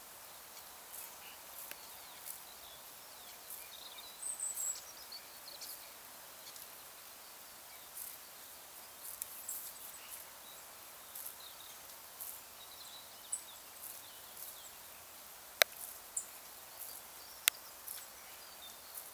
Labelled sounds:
Song Thrush (Turdus philomelos)